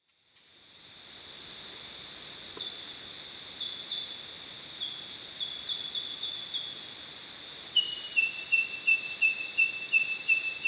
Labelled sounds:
Eastern Yellow Robin (Eopsaltria australis)
- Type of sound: song
- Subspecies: australis
- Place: Coorongooba campground, Wollemi NP, New South Wales, Australia
- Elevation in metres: 280
- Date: 2019-03-04 05:30
- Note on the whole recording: Piping whistles at dawn